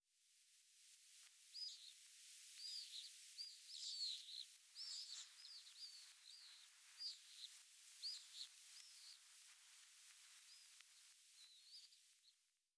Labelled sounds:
Pallid Swift (Apus pallidus)
- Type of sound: call
- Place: Isla de Lanzarote (near Teguise), Las Palmas, Canarias, Spain
- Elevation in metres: 70
- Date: 2023-02-07 10:30